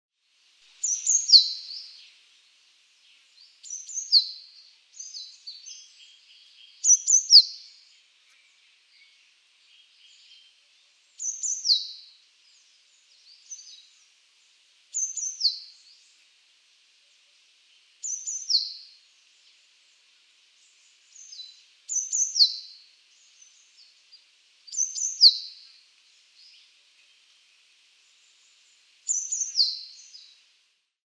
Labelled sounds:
Cinereous Tit (Parus cinereus)
- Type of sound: song
- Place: Chinnar Wildlife Sanctuary--Chinnar, Tiruppur County, Tamil Nadu, India
- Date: 2017-04-16 9:30